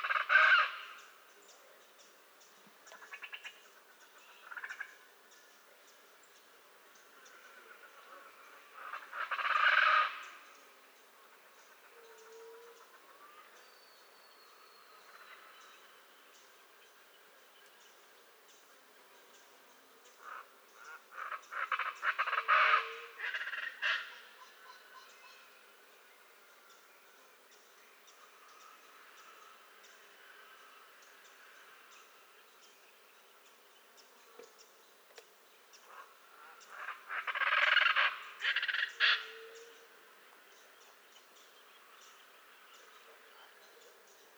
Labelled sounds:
Rufous-bellied Chachalaca (Ortalis wagleri)
- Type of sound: call